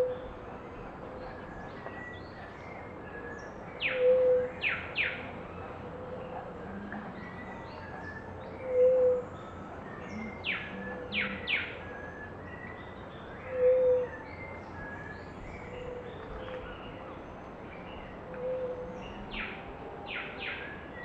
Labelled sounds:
Grey-fronted Dove (Leptotila rufaxilla)
- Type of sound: song